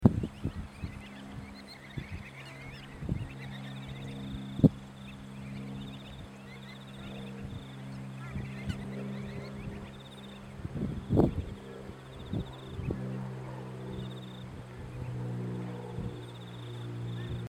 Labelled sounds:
Sharp-tailed Sandpiper (Calidris acuminata)
- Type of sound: call
- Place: Werribee Treatment Plant, Victoria, Australia
- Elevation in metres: 0
- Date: 2013-02-18 09:00